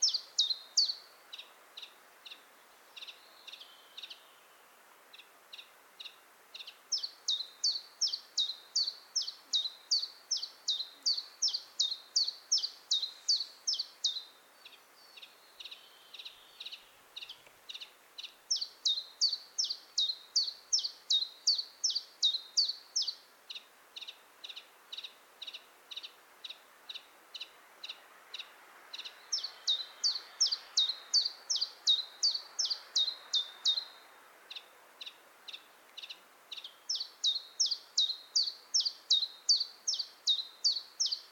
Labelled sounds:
Common Chiffchaff (Phylloscopus collybita)
- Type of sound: song